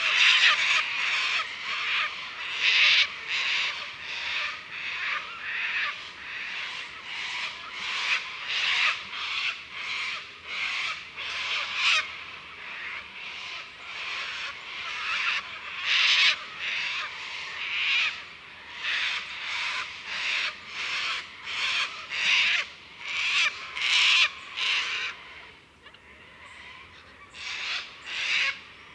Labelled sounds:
Sulphur-crested Cockatoo (Cacatua galerita)